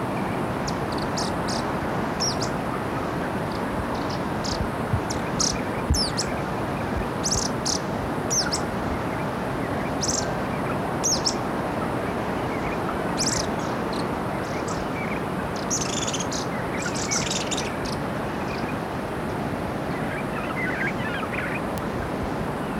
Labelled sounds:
Agile Tit-Tyrant (Uromyias agilis)